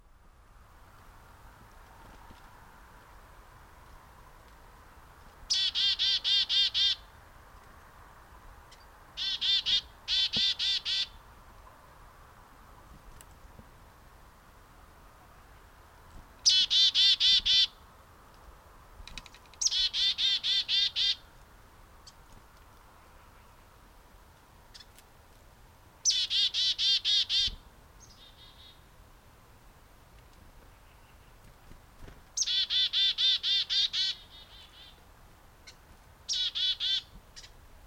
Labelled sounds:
Black-capped Chickadee (Poecile atricapillus)
- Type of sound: call
- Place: Kirk Hill Natural Area, Gallatin County, Montana, United States
- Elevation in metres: 1700
- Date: 2015-10-18 09:42